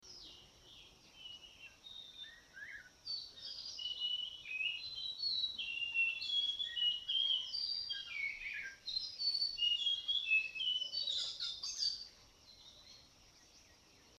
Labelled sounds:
Blue Whistling Thrush (Myophonus caeruleus)
- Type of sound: call, song
- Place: 20th Mile, Pedong, West Bengal, India
- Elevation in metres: 1700
- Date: 2016-06-09 09:00